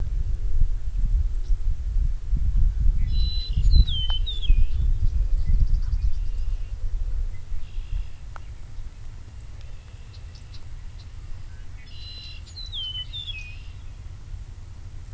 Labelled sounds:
Eastern Meadowlark (Sturnella magna)
- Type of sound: song
- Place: Middleburg, Fauquier County, Virginia, United States
- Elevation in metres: 150
- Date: 2023-04-20 19:48